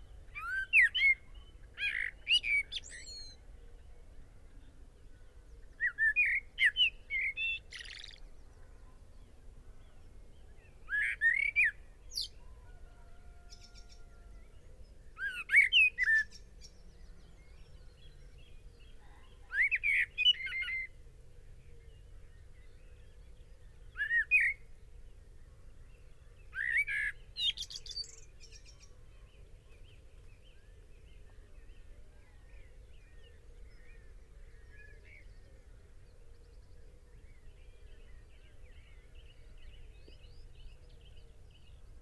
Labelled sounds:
Common Blackbird (Turdus merula)
- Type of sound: song